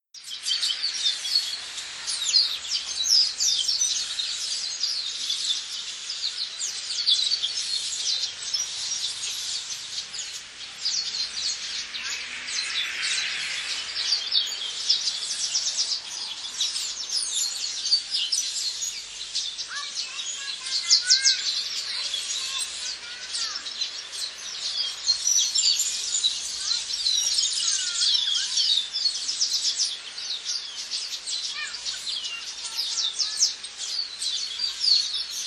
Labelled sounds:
Chestnut-capped Blackbird (Chrysomus ruficapillus)
- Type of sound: call, song
- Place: Alto dos Ypes, Mogi-Guaçu-SP, Brazil
- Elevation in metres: 650
- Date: 2018-07-15 11:22
- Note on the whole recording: Bando de Garibaldis vocalizando nas árvores da beira do Lago Guaçu